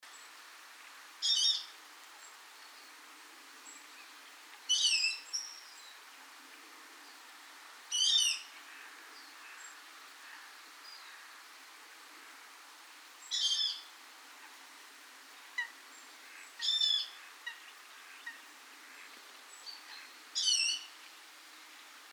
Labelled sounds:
Water Rail (Rallus aquaticus)
- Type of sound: alarm call
- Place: Kristalbad, Netherlands
- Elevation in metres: 20
- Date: 2013-03-19 13:32